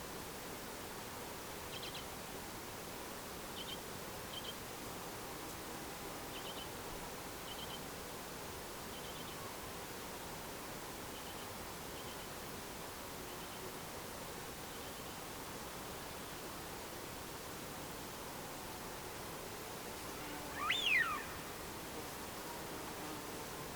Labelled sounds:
Eurasian Wigeon (Mareca penelope)
- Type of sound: song